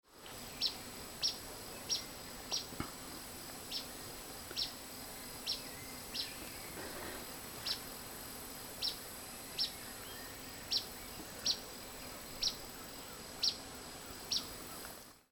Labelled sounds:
Yellow-bellied Flycatcher (Empidonax flaviventris)
- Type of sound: call
- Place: Reserva de Vida Silvestre El Armado, Olancho, Honduras
- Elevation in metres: 1900
- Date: 2013-05-08 14:00